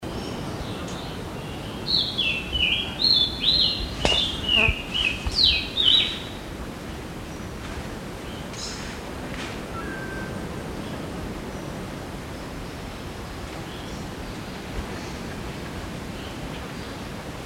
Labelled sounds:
Ranongga White-eye (Zosterops splendidus)
- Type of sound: song
- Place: Ranongga, Western Province, Solomon Islands
- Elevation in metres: 150
- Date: 2006-12-14 12:40
- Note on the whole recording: Tape ref. B 140-148